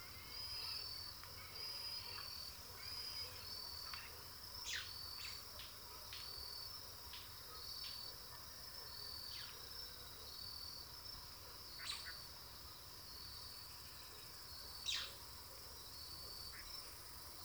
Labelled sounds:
White-bearded Manakin (Manacus manacus)